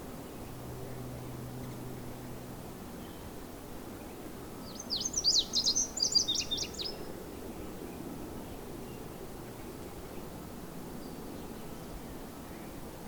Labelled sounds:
Indigo Bunting (Passerina cyanea)
- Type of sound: song